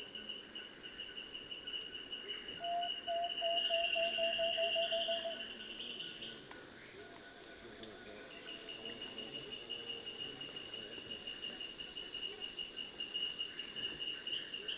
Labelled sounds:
Yellow-spotted Barbet (Buccanodon duchaillui)
- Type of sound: song